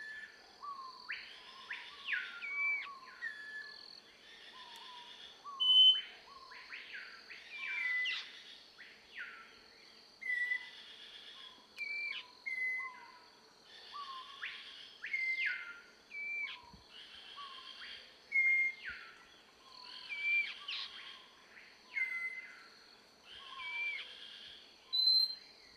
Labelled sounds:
Southern Nightingale-Wren (Microcerculus marginatus)
- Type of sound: song